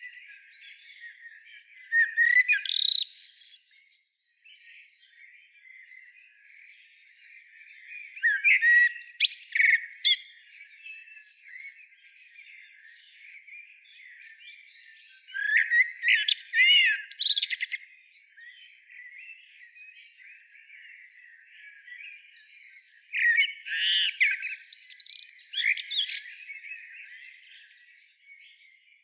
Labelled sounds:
Common Blackbird (Turdus merula)
- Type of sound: song